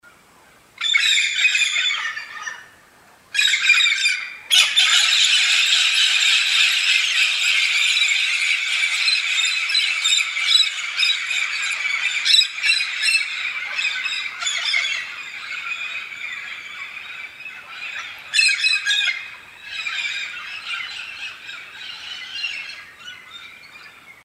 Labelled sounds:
Red-spectacled Amazon (Amazona pretrei)
- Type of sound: call
- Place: Urupema, Santa Catarina, Brazil
- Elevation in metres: 1400
- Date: 2012-05-31 10:07